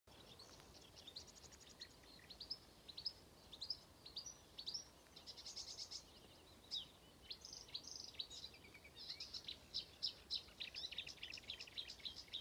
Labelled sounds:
Marsh Warbler (Acrocephalus palustris)
- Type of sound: song
- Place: Strängnäs Municipality, Södermanlands län, Sweden
- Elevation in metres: 10
- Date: 2019-06-04 07:00